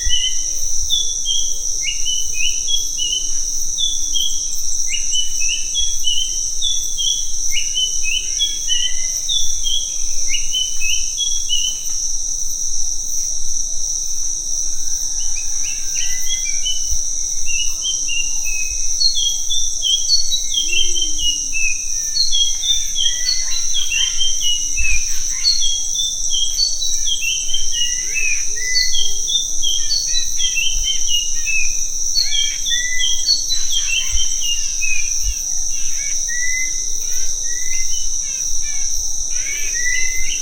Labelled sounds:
Large-billed Gerygone (Gerygone magnirostris)
- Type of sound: dawn song